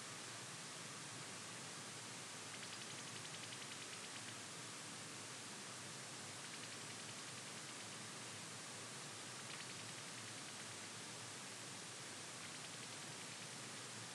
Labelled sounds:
Hazel Grouse (Tetrastes bonasia)